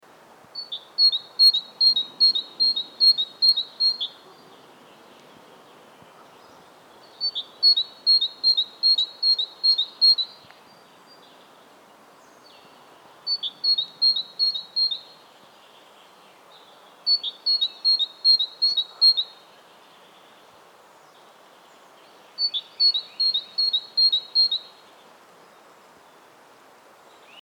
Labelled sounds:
Great Tit (Parus major)
- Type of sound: song
- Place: Dwingelderveld, Drenthe, Netherlands
- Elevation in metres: 2
- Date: 2009-03-24